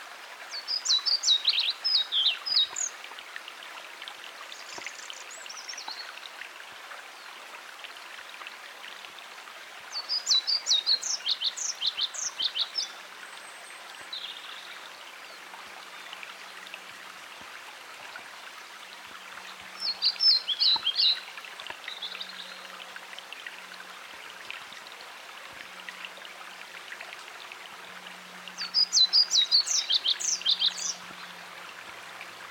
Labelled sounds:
European Pied Flycatcher (Ficedula hypoleuca)
- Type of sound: song